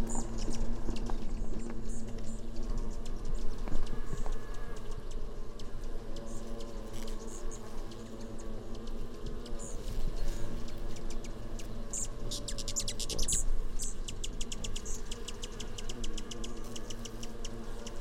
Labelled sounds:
Rufous Hummingbird (Selasphorus rufus)